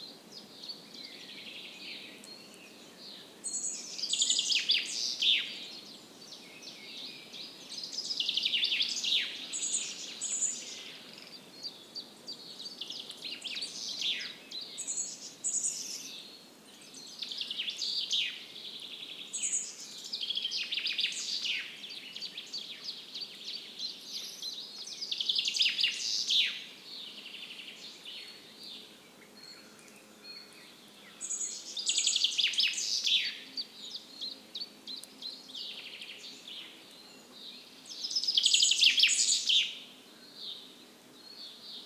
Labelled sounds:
Common Chaffinch (Fringilla coelebs)
- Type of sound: song